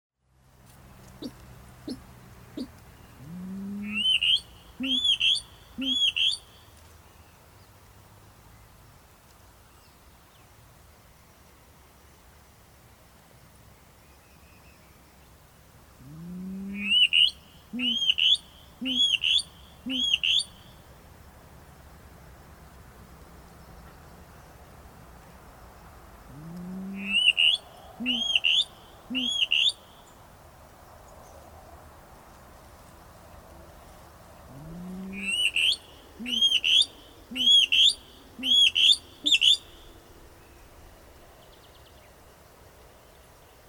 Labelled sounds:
Plumbeous Rail (Pardirallus sanguinolentus)
- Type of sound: song
- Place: Lago Lanalhue, Chile
- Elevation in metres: 10
- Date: 2012-12-29 20:00